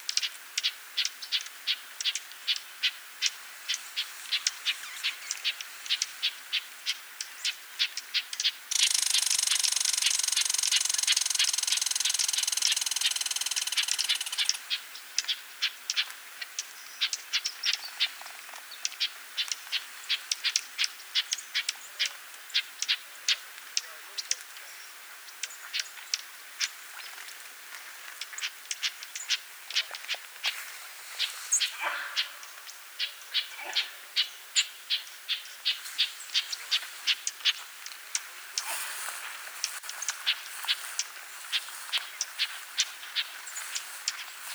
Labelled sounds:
Dark-eyed Junco (Junco hyemalis)